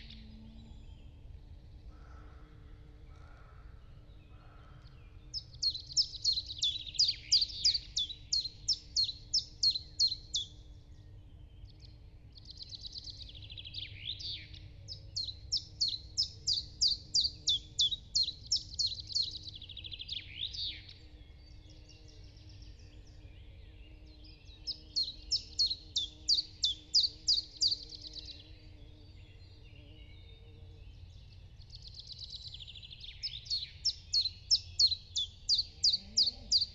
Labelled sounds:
Common Chiffchaff (Phylloscopus collybita)
- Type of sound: song